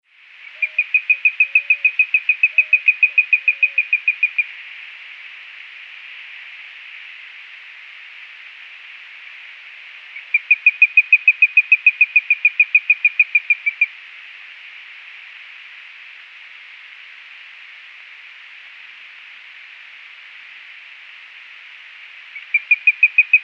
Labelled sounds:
Olive-crowned Crescentchest (Melanopareia maximiliani)
- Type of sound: song
- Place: Establecimiento Los Picasos, Tres Marias, Formosa, Argentina
- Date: 2005-09-17